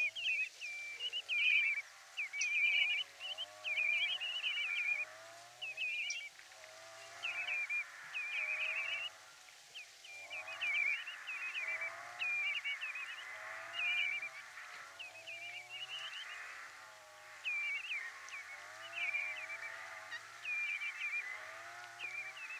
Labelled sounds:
Common Redshank (Tringa totanus)
- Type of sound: flight call